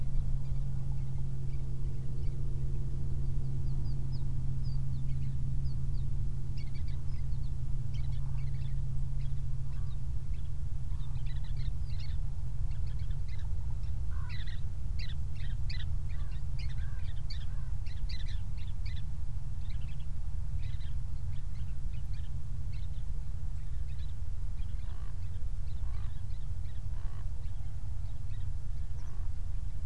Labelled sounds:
Chestnut-collared Longspur (Calcarius ornatus)
- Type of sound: flight call
- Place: Sonoita, Santa Cruz County, Arizona, United States
- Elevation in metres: 1400
- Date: 2019-01-10 09:00
- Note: Flight calls of flocks coming into John's Tank on Las Cienegas NCA captured by remote sound recorder